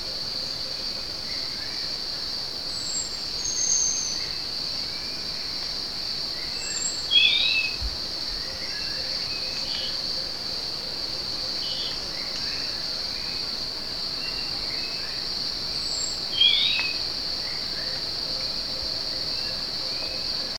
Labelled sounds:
Blue-breasted Blue Flycatcher (Cyornis herioti)
- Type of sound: song